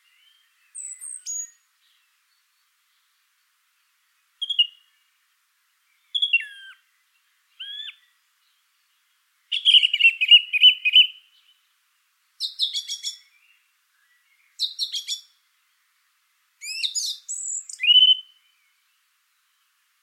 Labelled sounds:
Song Thrush (Turdus philomelos)
- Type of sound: song